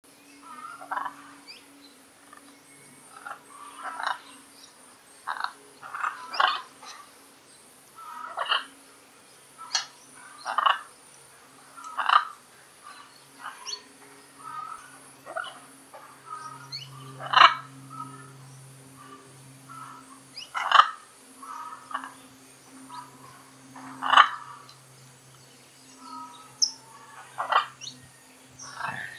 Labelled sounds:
Blue-and-yellow Macaw (Ara ararauna)
- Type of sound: call
- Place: Santa Rita do Novo Destino, Goiás, Chácara Jayrson, Brazil
- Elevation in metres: 500
- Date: 2018-09-23 8:55